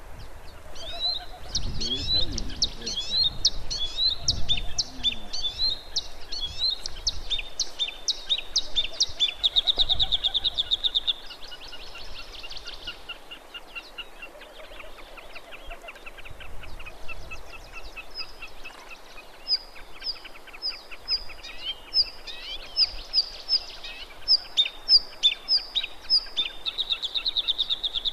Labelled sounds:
Bluethroat (Luscinia svecica)
- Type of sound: song